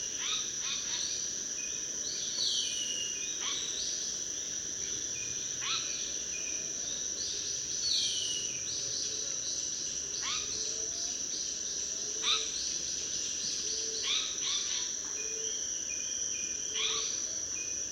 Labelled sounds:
Japanese Paradise Flycatcher (Terpsiphone atrocaudata)
- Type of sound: call
- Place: Orchid Island, Taiwan
- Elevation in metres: 60
- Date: 2020-04-21 07:00